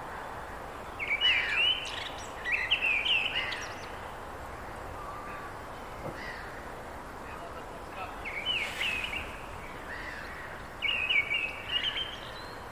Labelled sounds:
Mistle Thrush (Turdus viscivorus)